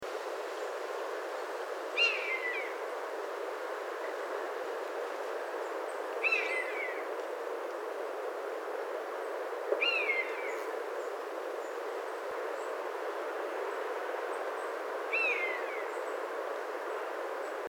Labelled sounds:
Common Buzzard (Buteo buteo)
- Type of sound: call
- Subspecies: buteo
- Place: Ameland, Netherlands
- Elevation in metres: 0
- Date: 2010-10-09 12:30
- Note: best I have, strong wind in pine forest